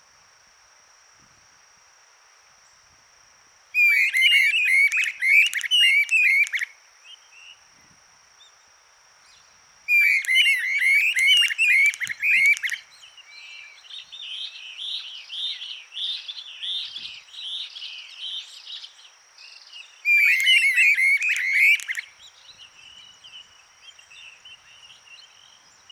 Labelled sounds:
Streamer-tailed Tyrant (Gubernetes yetapa)